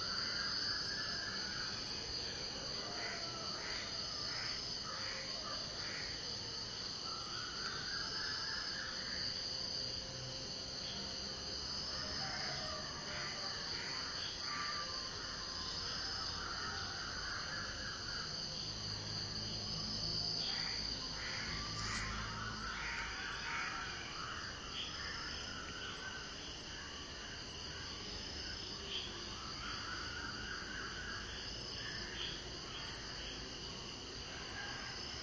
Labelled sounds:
Brown Hawk-Owl (Ninox scutulata)
- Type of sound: call